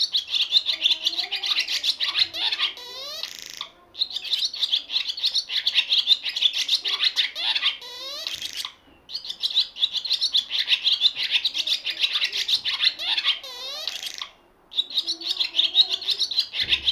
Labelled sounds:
Barn Swallow (Hirundo rustica)
- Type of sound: song